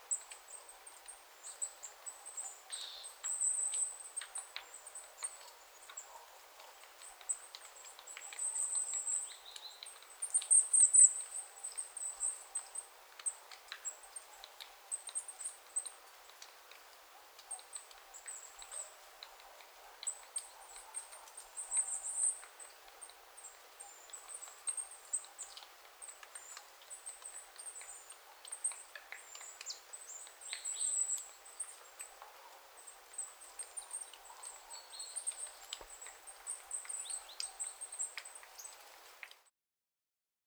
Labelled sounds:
Goldcrest (Regulus regulus)
- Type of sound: call